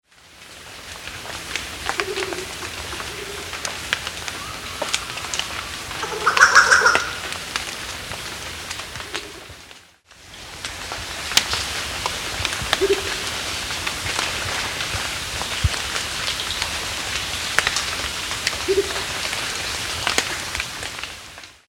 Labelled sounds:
Andean Motmot (Momotus aequatorialis)
- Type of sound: call
- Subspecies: aequatorialis
- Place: Napo: 'Cabañas San Isidro', 1-2 km SW Cosanga, Ecuador
- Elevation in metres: 2100
- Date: 2002-02-17 18:35